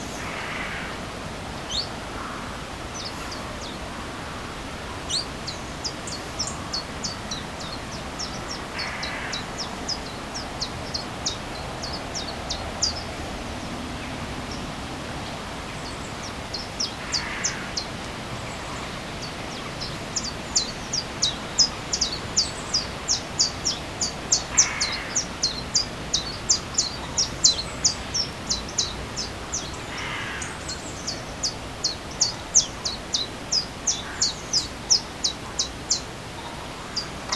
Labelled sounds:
Common Chiffchaff (Phylloscopus collybita)
- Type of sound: call, song
- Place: Broadland District (near Haveringland), Norfolk, England, United Kingdom
- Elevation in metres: 40
- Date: 2022-10-01 09:00